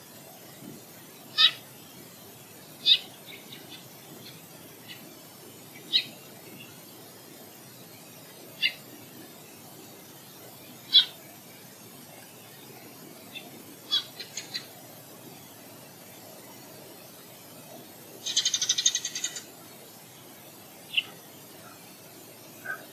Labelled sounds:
Eurasian Tree Sparrow (Passer montanus)